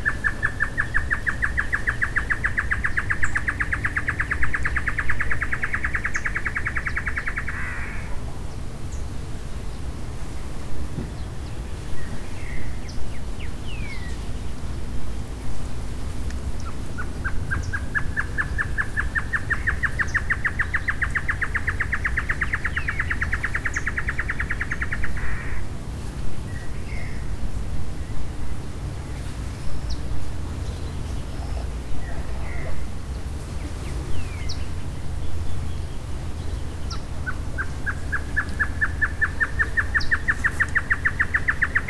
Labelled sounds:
Great Antshrike (Taraba major)
- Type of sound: song